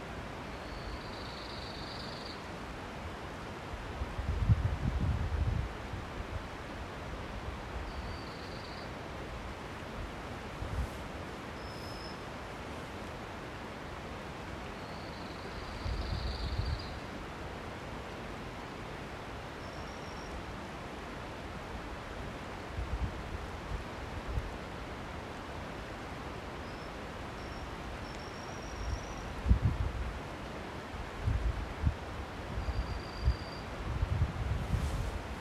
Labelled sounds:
Plumbeous Water Redstart (Phoenicurus fuliginosus)
- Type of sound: song
- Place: Pingtang National Geopark, Qiannan Buyei and Miao Autonomous Prefecture, Guizhou, China
- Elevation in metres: 750
- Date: 2022-02-26 15:36